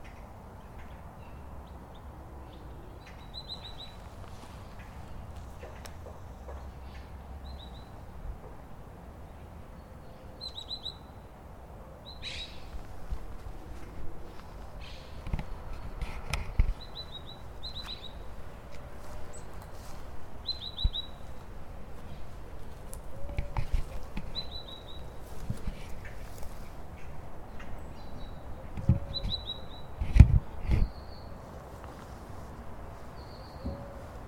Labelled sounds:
Great Tit (Parus major)
- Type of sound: call